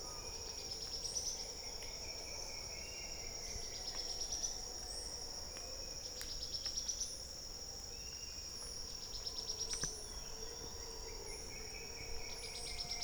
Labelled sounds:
Plain Xenops (Xenops minutus)
- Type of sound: song